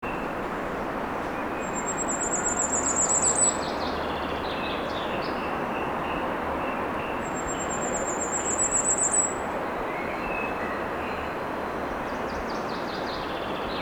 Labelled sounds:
Common Firecrest (Regulus ignicapilla)
- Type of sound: song
- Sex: male
- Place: Arrondissement de Pamiers (near Montferrier), Ariège, Occitanie, France
- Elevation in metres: 700
- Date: 2023-05-14 12:00
- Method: in the hand